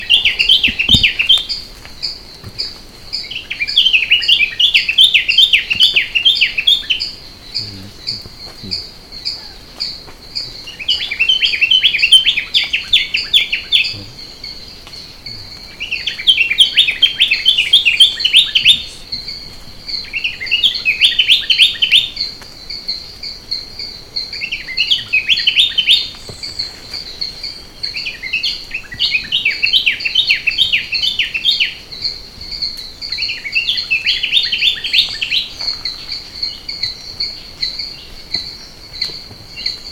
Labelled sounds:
Dark Newtonia (Newtonia amphichroa)
- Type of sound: song
- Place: Vohiparara trail, Ranomafana NP, Fianarantsoa Prov., Madagascar
- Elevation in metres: 1100
- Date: 2013-11-23 07:30
- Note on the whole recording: Understory species, inhabits shrubbery. Responded well to tape